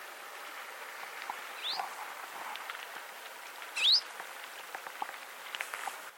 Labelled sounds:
Common Rosefinch (Carpodacus erythrinus)
- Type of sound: flight call
- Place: Isla de Cabrer, Illes Balears, Illes Balears, Spain
- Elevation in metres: 110
- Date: 2020-10-10 11:00